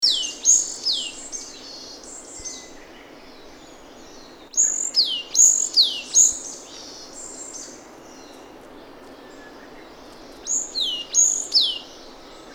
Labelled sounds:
Owston's Tit (Sittiparus owstoni)
- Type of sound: song
- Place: Miyake-jima, lakeside (2), Japan
- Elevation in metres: 60
- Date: 2013-06-19 09:46
- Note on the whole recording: Often split as Owston's Tit. In tall deciduous woodland